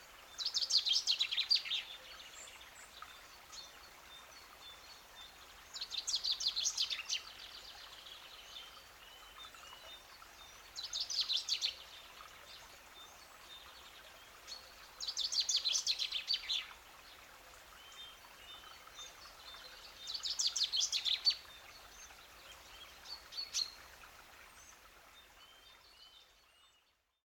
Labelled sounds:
Common Chaffinch (Fringilla coelebs)